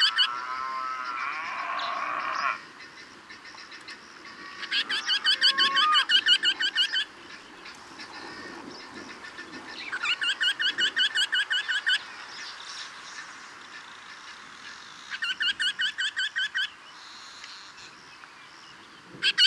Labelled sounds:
Red-throated Wryneck (Jynx ruficollis)
- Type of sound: call